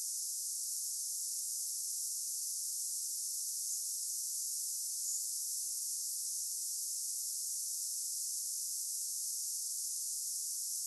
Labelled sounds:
Hawfinch (Coccothraustes coccothraustes)
- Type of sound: call